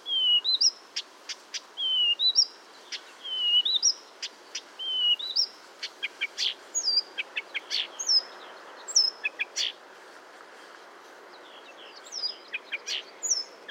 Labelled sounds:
Blyth's Reed Warbler (Acrocephalus dumetorum)